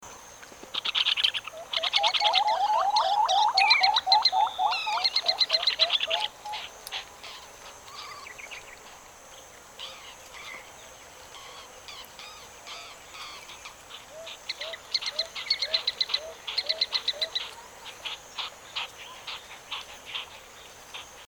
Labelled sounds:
Lesser Jacana (Microparra capensis)
- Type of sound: call, song
- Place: Mwekera Dam, Copperbelt Province, Zambia
- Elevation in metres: 1200
- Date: 2023-03-12
- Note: Two types of vocalization; poop call/song and metalic tchr tchr tchr; several lesser jacana's on dam (waterlillies) approached and responded to playback of poop calls - interaction calls?